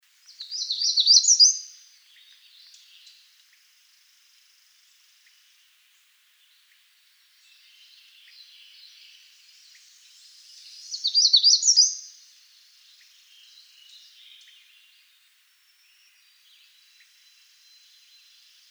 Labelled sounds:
Magnolia Warbler (Setophaga magnolia)
- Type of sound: song
- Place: Moberly Lake Provincial Park, near Chetwynd, British Columbia, Canada
- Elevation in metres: 700
- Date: 2014-06-20 08:03
- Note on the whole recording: Individual No 3 recorded here today, 2nd recording of it